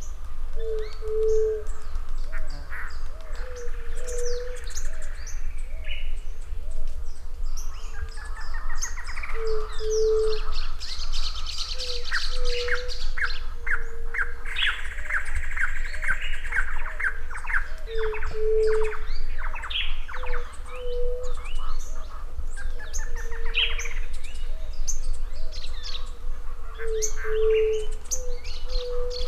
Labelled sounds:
Bolivian Slaty Antshrike (Thamnophilus sticturus)